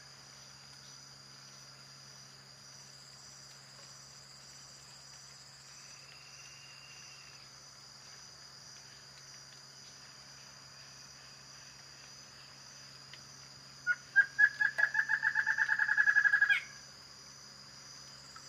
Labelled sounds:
Chestnut-backed Antshrike (Thamnophilus palliatus)
- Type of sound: song